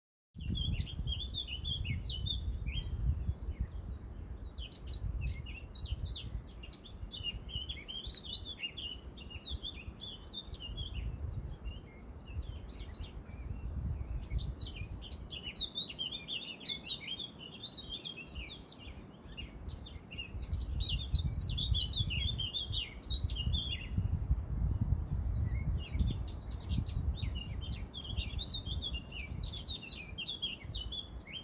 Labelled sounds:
Eurasian Blackcap (Sylvia atricapilla)
- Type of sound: song
- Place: San Giovanni in Fiore, Province of Cosenza, Calabria, Italy
- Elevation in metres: 420
- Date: 2022-04-02 10:49